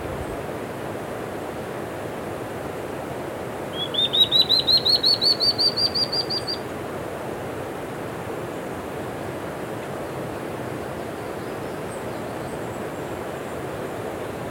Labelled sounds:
Crescent-faced Antpitta (Grallaricula lineifrons)
- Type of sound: song